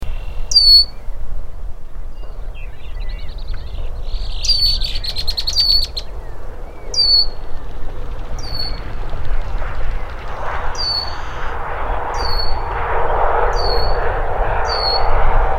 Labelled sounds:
Red-winged Blackbird (Agelaius phoeniceus)
- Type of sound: call
- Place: Echo Canyon SWA, Archuleta County, Colorado, United States
- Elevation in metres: 2200
- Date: 2014-06-08 09:48